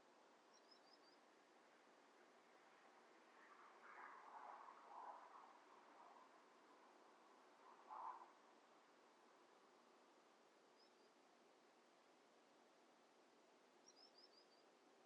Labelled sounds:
Common Sandpiper (Actitis hypoleucos)
- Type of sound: nocturnal flight call
- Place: Lokeren, Oost-Vlaanderen, Vlaanderen, Belgium
- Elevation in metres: 10
- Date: 2020-05-04 03:23